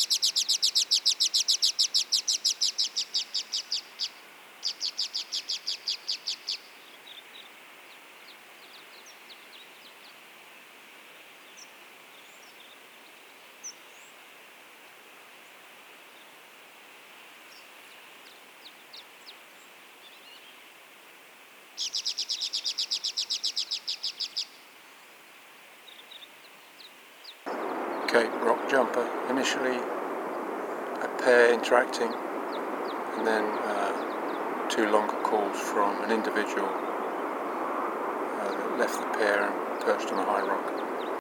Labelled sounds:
Cape Rockjumper (Chaetops frenatus)
- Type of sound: song